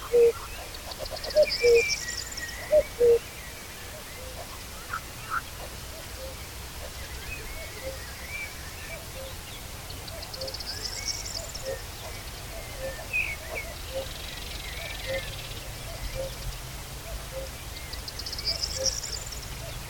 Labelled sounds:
Common Cuckoo (Cuculus canorus)
- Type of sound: song